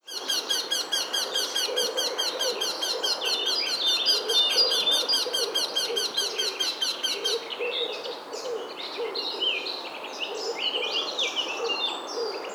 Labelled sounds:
Eurasian Wryneck (Jynx torquilla)
- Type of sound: song
- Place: Main-Kinzig-Kreis (near Maintal), Darmstadt, Hessen, Germany
- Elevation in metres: 120
- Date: 2022-04-23 08:00